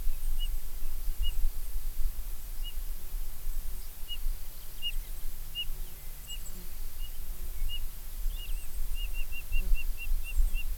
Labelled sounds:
Spotted Nothura (Nothura maculosa)
- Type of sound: song
- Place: Parque Nacional Serra da Canastra, São Roque de Minas, MG, Brazil
- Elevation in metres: 1100
- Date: 2017-01-07 05:00
- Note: Recorder: Songmeter SM2+ / Microphone: SMX-II / Amplified by factor 10.0 with Raven Pro 1.6 software. Data used in the recorder's undergraduate thesis. Universidade Federal do Rio Grande do Norte, Brazil. Part of the sound collection of the Laboratory of Bioacoustics (LaB), UFRN, Brazil